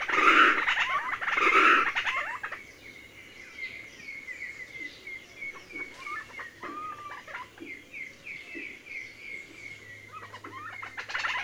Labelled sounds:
Black Crake (Zapornia flavirostra)
- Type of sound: call